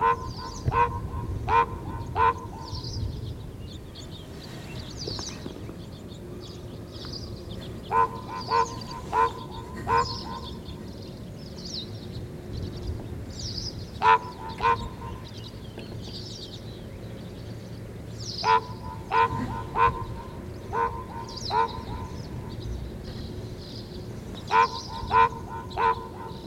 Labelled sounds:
Northern Raven (Corvus corax)